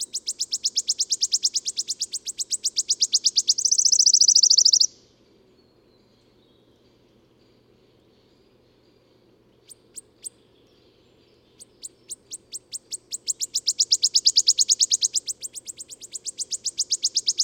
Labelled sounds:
Wood Warbler (Phylloscopus sibilatrix)
- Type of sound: song